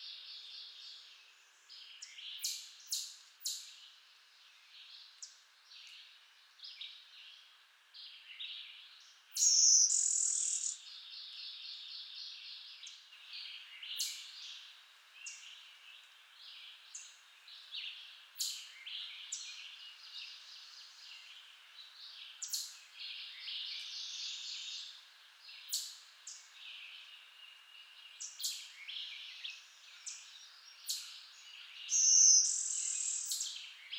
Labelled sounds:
Blue-winged Warbler (Vermivora cyanoptera)
- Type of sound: song